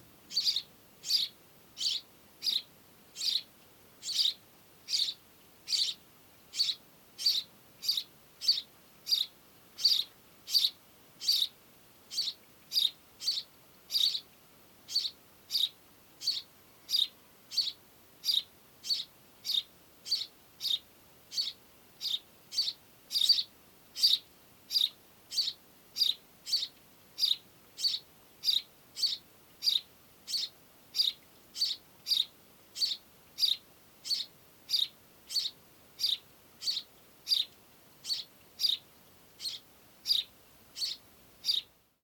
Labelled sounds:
House Sparrow (Passer domesticus)
- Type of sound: song